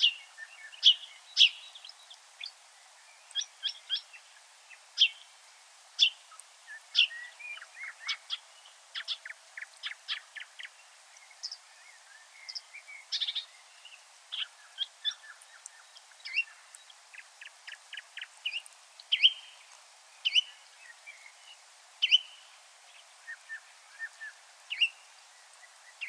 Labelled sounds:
Marsh Warbler (Acrocephalus palustris)
- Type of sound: song